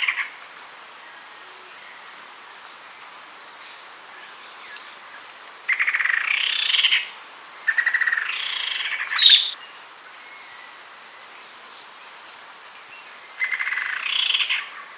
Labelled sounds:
Rusty-winged Antwren (Herpsilochmus frater)
- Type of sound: song